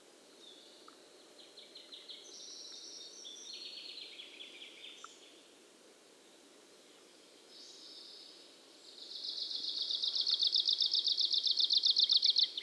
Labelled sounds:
Arctic Warbler (Phylloscopus borealis)
- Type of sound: song